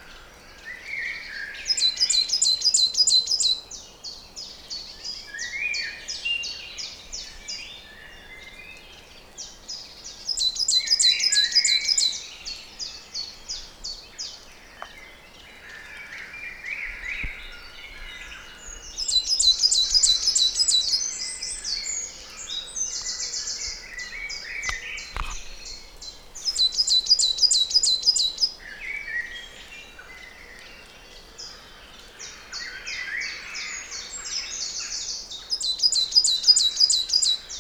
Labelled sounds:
Coal Tit (Periparus ater)
- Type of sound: song